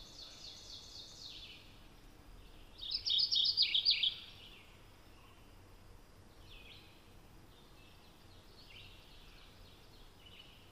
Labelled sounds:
Mourning Warbler (Geothlypis philadelphia)
- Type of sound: song